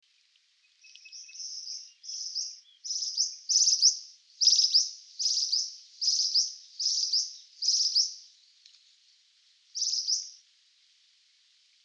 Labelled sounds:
Swinhoe's Minivet (Pericrocotus cantonensis)
- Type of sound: call
- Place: Haiwan Forest Park, Fengxian, Shanghai, China
- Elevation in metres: 0
- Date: 2023-06-17 09:19